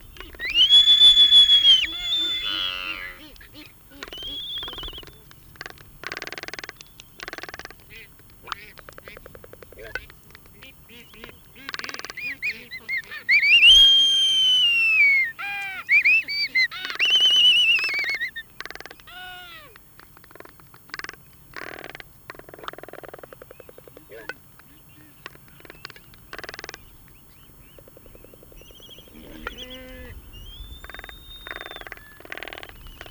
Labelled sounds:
Black-footed Albatross (Phoebastria nigripes)
- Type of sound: call
- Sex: female, male
- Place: Sand Island, Midway Atoll, United States
- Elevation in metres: 10
- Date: 1997-12-27 15:00
- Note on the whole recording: Black-footed albatross soundscape ... unfiltered ... parabolic ... two birds dancing